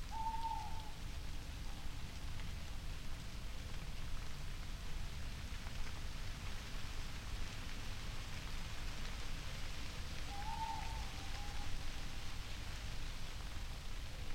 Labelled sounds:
Tawny Owl (Strix aluco)
- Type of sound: call